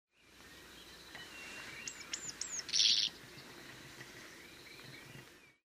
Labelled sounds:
Fiscal Flycatcher (Melaenornis silens)
- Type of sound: song
- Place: Ladysmith area, Kwazulu-Natal, South Africa
- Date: 2014-10-26 17:00